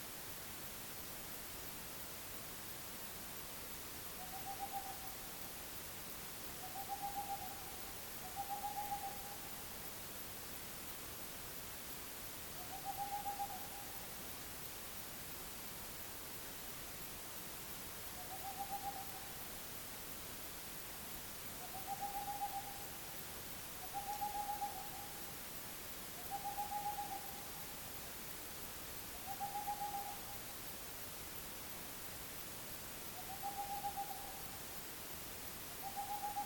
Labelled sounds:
Boreal Owl (Aegolius funereus)